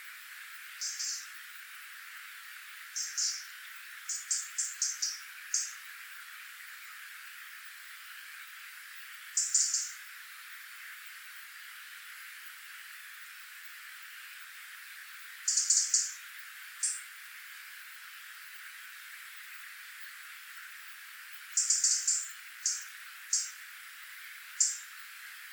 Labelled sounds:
European Robin (Erithacus rubecula)
- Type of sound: call